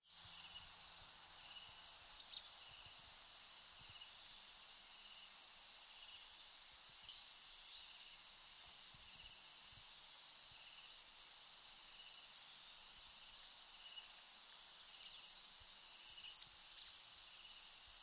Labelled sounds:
Bluish Flowerpiercer (Diglossa caerulescens)
- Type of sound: song
- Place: Abra Patricia road, San Martín, Peru
- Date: 2008-01-05 07:40
- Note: ID certainty 100%. (Archiv. tape 526 side A track 103 seq. B)